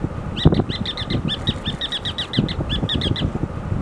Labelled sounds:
Ruddy Turnstone (Arenaria interpres)
- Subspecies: interpres
- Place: IJmuiden, Velsen, North Holland, Netherlands
- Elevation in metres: 0
- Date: 2016-12-04 11:00